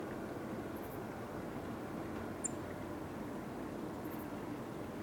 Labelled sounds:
Song Thrush (Turdus philomelos)
- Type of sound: flight call
- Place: Hägendorf, Olten, Solothurn, Switzerland
- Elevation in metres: 500
- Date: 2017-09-19 23:56